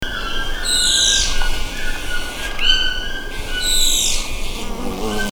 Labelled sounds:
Black-spotted Bare-eye (Phlegopsis nigromaculata)
- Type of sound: canto/chamado
- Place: Propriedade da CDI, Maraba-PA, Pará, Brazil
- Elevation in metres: 120
- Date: 2014-07-16 09:35